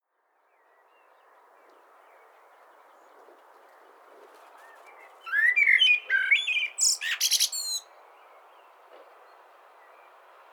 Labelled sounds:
Common Blackbird (Turdus merula)
- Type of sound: call, song
- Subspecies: merula
- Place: Hochdorf / Enz, Baden-Württemberg, Germany
- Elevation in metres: 360
- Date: 2022-03-20 19:00